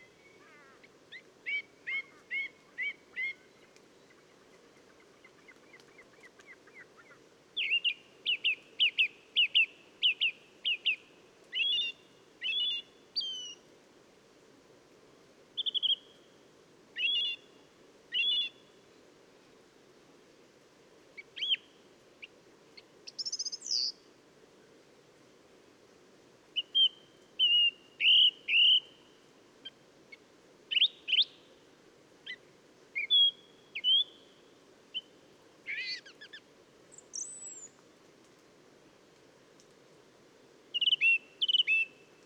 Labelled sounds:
Song Thrush (Turdus philomelos)
- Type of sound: song